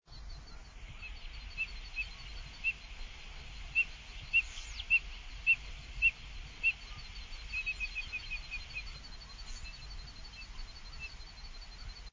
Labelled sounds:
Spotted Nothura (Nothura maculosa)
- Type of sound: song
- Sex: female, male
- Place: Bañados de la India Muerta, Rocha Department, Uruguay
- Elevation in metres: 10
- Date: 2007-01-23 06:30
- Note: Song of a tinamou of unknown sex, found in shrubby grassland